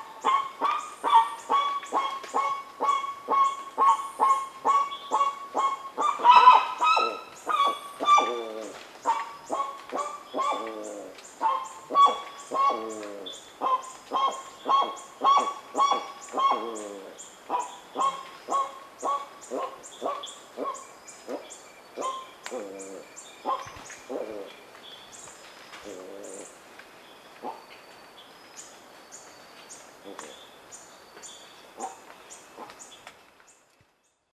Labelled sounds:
Baudo Guan (Penelope ortoni)
- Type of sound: alarm call